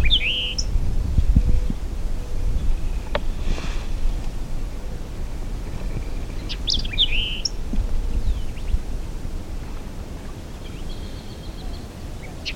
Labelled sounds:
White-eyed Vireo (Vireo griseus)
- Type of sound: song